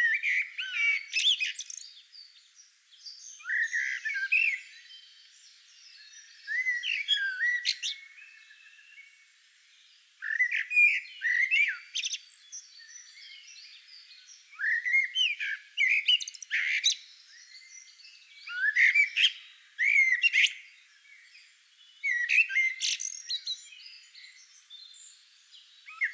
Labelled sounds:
Common Blackbird (Turdus merula)
- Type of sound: song